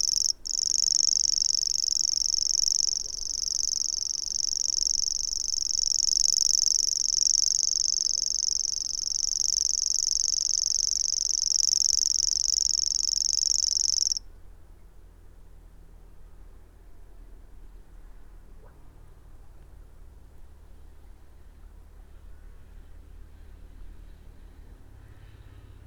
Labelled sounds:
Common Grasshopper Warbler (Locustella naevia)
- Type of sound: song